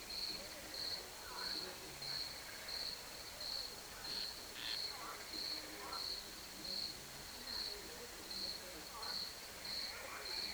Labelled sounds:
Corn Crake (Crex crex)
- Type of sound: nocturnal flight call
- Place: Guerfand, Saône-et-Loire, Bourgogne-Franche-Comté, France
- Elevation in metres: 200
- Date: 2020-05-30 04:00